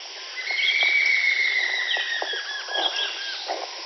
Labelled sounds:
Amazonian Barred Woodcreeper (Dendrocolaptes certhia)
- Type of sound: song
- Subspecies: certhia
- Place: Regina, Arrondissement of Cayenne, French Guiana
- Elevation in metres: 60
- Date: 2023-08-11